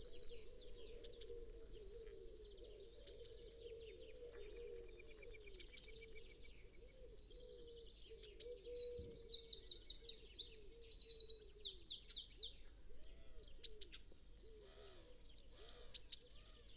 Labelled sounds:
Eurasian Blue Tit (Cyanistes caeruleus)
- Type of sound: call
- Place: Ryedale District (near Helperthorpe), North Yorkshire, England, United Kingdom
- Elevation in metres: 80
- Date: 2017-04-30 05:17